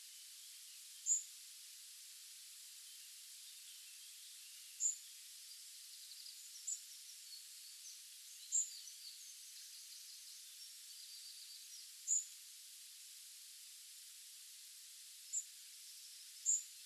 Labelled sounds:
Eurasian Wren (Troglodytes troglodytes)
- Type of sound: begging call